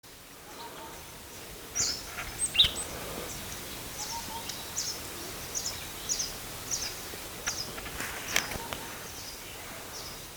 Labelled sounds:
Greenish Warbler (Phylloscopus trochiloides)
- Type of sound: call
- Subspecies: obscuratus
- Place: Tatkon, Yamethin, Naypyidaw Union Territory, Myanmar
- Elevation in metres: 440
- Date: 2015-10-28 08:30